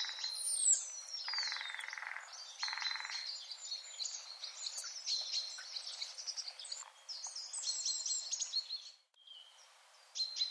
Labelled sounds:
Lesser Spotted Woodpecker (Dryobates minor)
- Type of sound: drumming